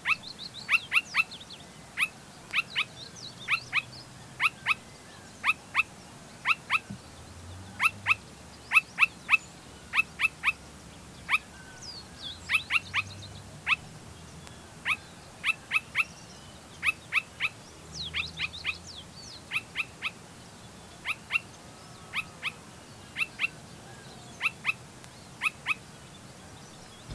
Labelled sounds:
Blackish Tapaculo (Scytalopus latrans)
- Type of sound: call